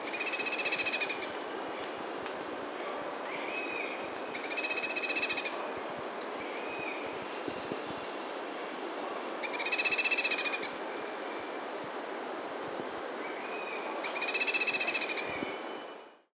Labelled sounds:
Grass-green Tanager (Chlorornis riefferii)
- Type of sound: song
- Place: El Silencio-El Rancho, Cañón del Combeima, Ibagué, Tolima, Colombia
- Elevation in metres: 3000
- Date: 2020-07-19 09:30